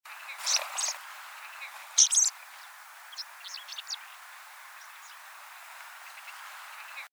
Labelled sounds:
Correndera Pipit (Anthus correndera)
- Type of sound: flight call
- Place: La Paz Department, Bolivia
- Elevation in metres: 4000
- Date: 2009-09-26 09:00